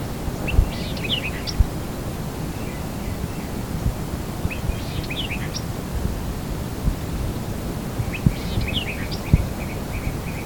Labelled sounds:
White-eyed Vireo (Vireo griseus)
- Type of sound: song